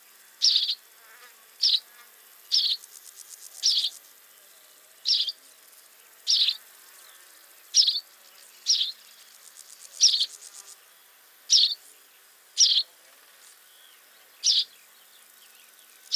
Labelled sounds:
Eurasian Tree Sparrow (Passer montanus)
- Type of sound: call